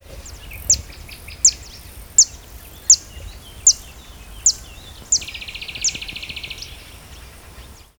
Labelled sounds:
Zitting Cisticola (Cisticola juncidis)
- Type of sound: song
- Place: Porto Mantovano (near Grazie), Provincia di Mantova, Lombardia, Italy
- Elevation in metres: 20
- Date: 2020-06-12 08:00